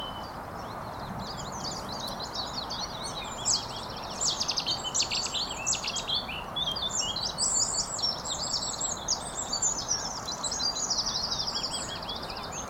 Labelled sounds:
Cetti's Warbler (Cettia cetti)
- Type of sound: song
- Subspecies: cetti
- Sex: male
- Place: Amsterdam, Government of Amsterdam, North Holland, Netherlands
- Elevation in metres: 0
- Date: 2024-04-09 08:00